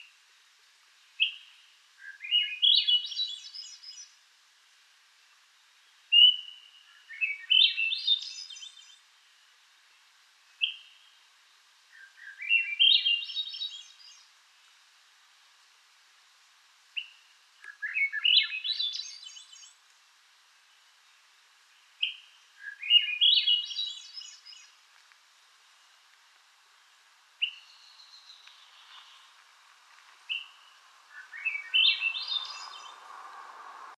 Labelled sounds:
Swainson's Thrush (Catharus ustulatus)